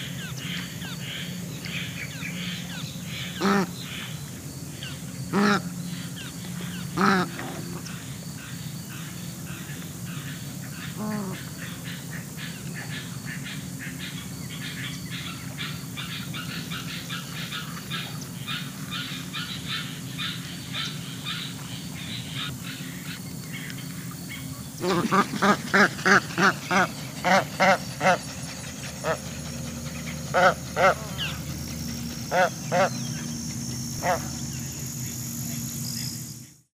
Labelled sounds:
American White Ibis (Eudocimus albus)